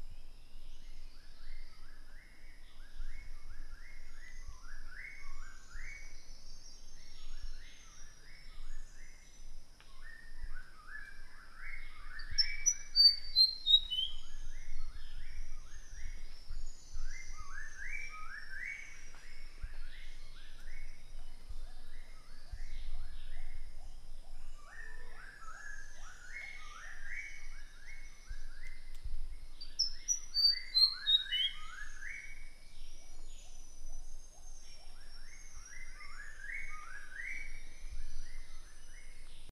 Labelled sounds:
White-throated Fantail (Rhipidura albicollis)
- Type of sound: song